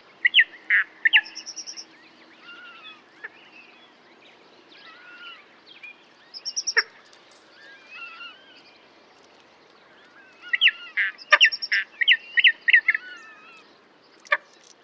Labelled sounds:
Many-colored Rush Tyrant (Tachuris rubrigastra)
- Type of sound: song